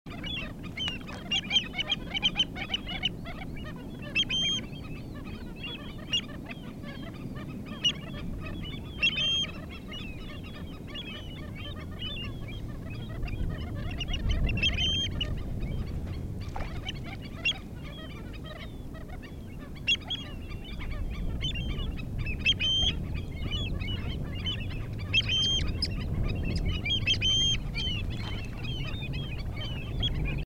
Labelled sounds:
American Avocet (Recurvirostra americana)
- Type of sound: calling to young fledglings
- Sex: female, male
- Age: nestling
- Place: Glendale Recharge Ponds, Maricopa County, Arizona, United States
- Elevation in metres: 320
- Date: 2014-05-19 11:44